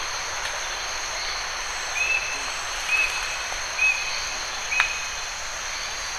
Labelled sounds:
Brigida's Woodcreeper (Hylexetastes brigidai)
- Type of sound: song
- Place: Carajás, Aguas Claras area, Pará, Brazil
- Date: 2005-01-13 06:00
- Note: ID certainty 70%. (Archiv. tape 353 side A track 7 seq. B)